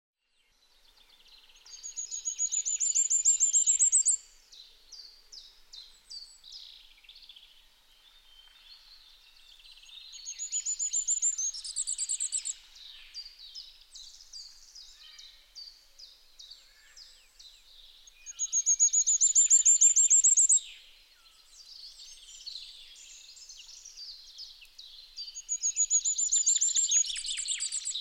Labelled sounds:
Common Firecrest (Regulus ignicapilla)
- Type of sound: song
- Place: Hoge Venen, Liége, Belgium
- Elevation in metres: 500
- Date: 2021-04-20 09:30